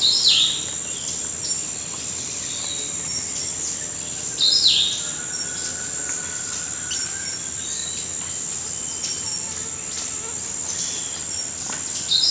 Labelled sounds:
Lesser Greenlet (Pachysylvia decurtata)
- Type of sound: song